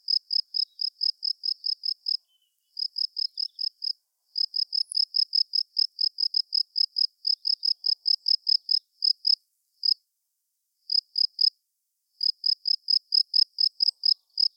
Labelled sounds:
Field Cricket (Gryllus campestris)
- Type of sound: song